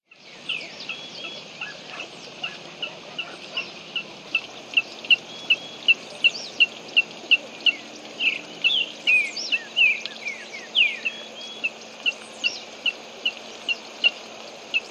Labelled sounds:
Paint-billed Crake (Neocrex erythrops)
- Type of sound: song
- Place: Jaén area, Cajamarca, Peru
- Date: 2007-12-26 18:10
- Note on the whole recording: ID certainty 100%. (Archiv. tape 522 side A track 114 seq. A)